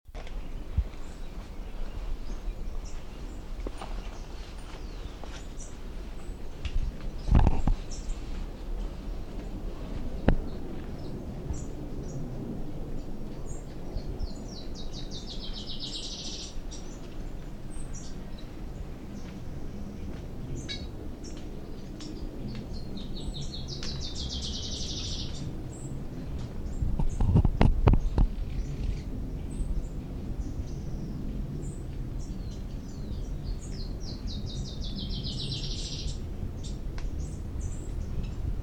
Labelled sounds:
Black-crested Warbler (Myiothlypis nigrocristata)
- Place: PNN Chicaque, vereda Fute, Colombia
- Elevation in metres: 2538
- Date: 2000-05-31